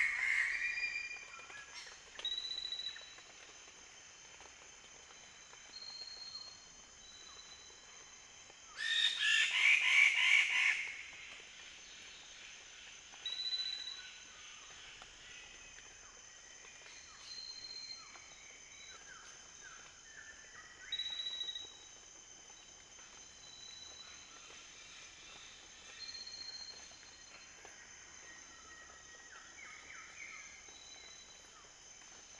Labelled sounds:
Standardwing (Semioptera wallacii)
- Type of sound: song